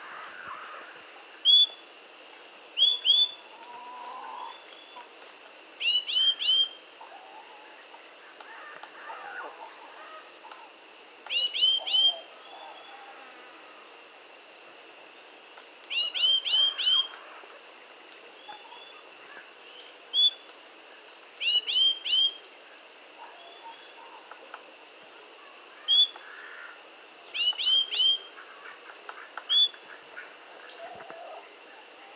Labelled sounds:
Velvet-fronted Euphonia (Euphonia concinna)
- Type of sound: call